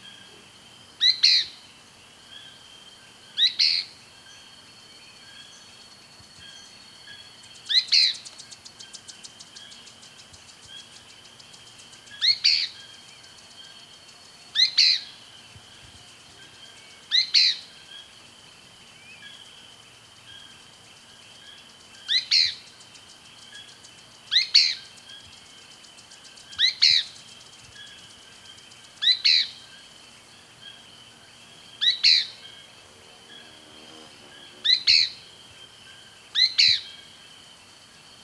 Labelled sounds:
Pale-breasted Spinetail (Synallaxis albescens)
- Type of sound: song